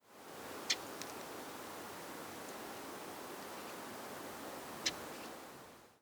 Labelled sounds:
Tristram's Warbler (Curruca deserticola)
- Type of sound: call
- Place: Mdhila, Gouvernorat de Gafsa, Tunisia
- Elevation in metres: 160
- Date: 2016-02-09 17:45